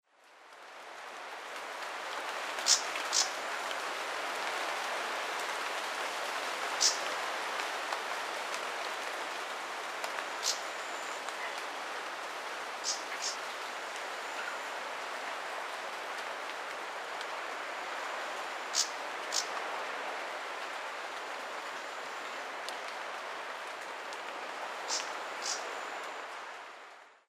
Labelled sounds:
Spectacled Monarch (Symposiachrus trivirgatus)
- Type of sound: call
- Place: Cape Tribulation, Queensland, Australia
- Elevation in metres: 20
- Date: 2015-08-16 08:00
- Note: habitat: rainforest near seashore